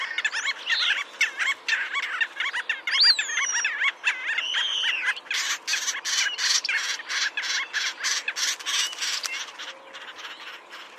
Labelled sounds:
Red-bellied Woodpecker (Melanerpes carolinus)
- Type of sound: call
- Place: Tanglewood Lane, Cincinnati, Ohio, United States
- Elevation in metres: 260
- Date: 2008-03-20 09:05
- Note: Call: "Yuck-a-yuck-a" or "chee-wuck chee- wuck" or "chuck-a-chuck-a" Usually reported as "intra-species conflict" Filtering: low frequency at 8 dB/octave to about 500 Hz Habitat: Suburban yard, trees, lawn Behavior: 4 adult by season RbWo on a single tree truck, chasing. At least 2 birds were male, other unknown. I don't know how many individuals contributed to the sounds here